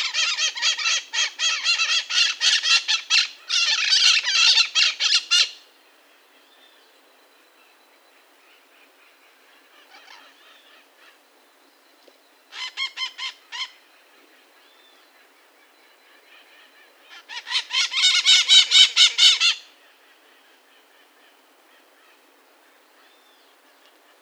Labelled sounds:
White-eyed Parakeet (Psittacara leucophthalmus)
- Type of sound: song